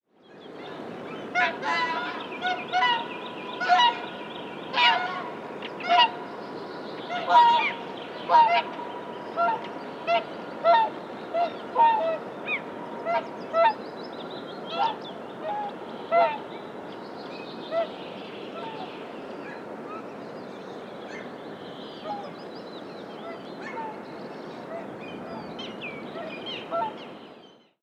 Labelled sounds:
Whooper Swan (Cygnus cygnus)
- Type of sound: call
- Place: Storsjödeltat, Ljungdalen Jämtland, Sweden
- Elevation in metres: 550
- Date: 2022-06-02 21:00